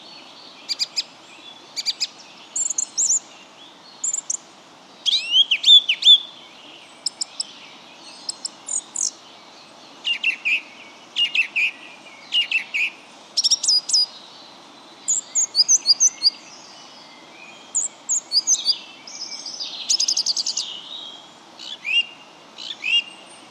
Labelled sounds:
Song Thrush (Turdus philomelos)
- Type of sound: song